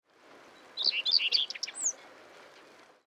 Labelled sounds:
Common Redstart (Phoenicurus phoenicurus)
- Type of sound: song
- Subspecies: samamisicus
- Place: Roodbarak, Iran
- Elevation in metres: 1400
- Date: 2017-04-15 13:57